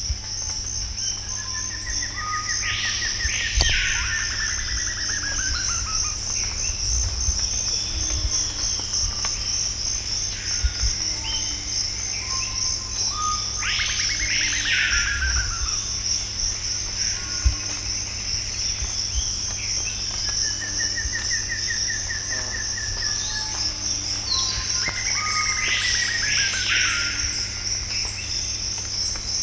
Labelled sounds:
Amazonian Barred Woodcreeper (Dendrocolaptes certhia)
- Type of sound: song
- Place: Cocha Cashu Biological Station, Manu National Park, Peru
- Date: 2001-09-11
- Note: Certainty: 90%. Response to playback. Bird approached on playback. series of quiet songs after pbk. Habitat: Evergreen lowland forest, Flood plain forest. Ref: CC7A198